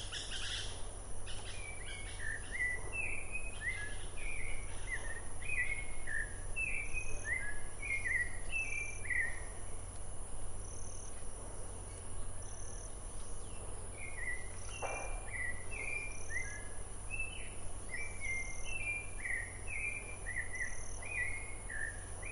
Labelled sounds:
Cocoa Thrush (Turdus fumigatus)
- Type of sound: song